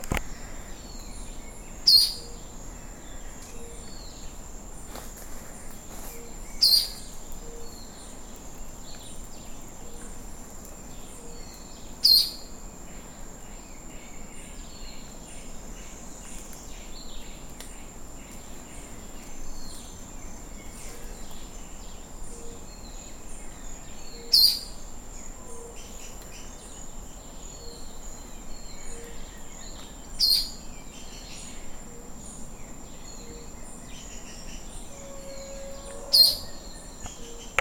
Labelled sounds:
Plain-brown Woodcreeper (Dendrocincla fuliginosa)
- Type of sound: call
- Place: Ayampe river valley, Ecuador
- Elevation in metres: 80
- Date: 2017-04-16 08:00